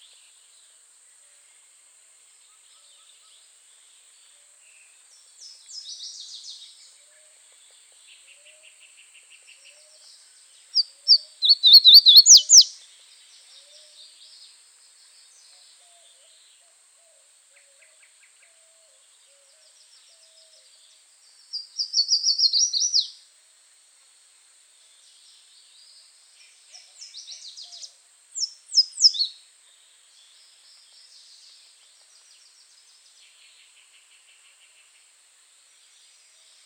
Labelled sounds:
American Yellow Warbler (Setophaga aestiva)
- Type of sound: song